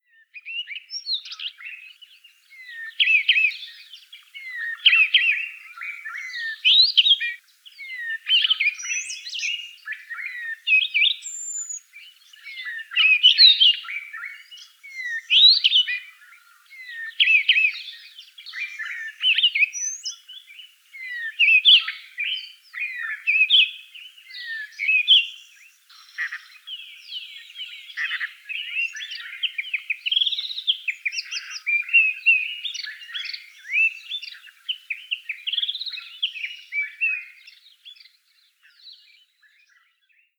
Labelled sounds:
Cape Robin-Chat (Cossypha caffra)
- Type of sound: song
- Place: Lichtenburg, Ngaka Modiri Molema, North West, South Africa
- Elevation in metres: 1500
- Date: 2019-09-14 06:00
- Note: Calling while still dark. Also early morning churr heard. Area of thorn trees. Noise reduced